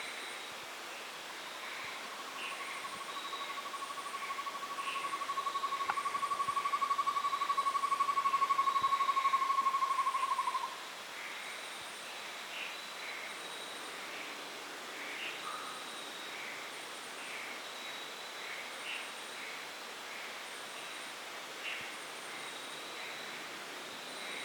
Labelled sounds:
Asian Barred Owlet (Glaucidium cuculoides)
- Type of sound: song
- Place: KM37.5 Jeep Track, Doi Inthanon National Park, Thailand
- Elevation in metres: 1700
- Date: 2020-02-20 21:00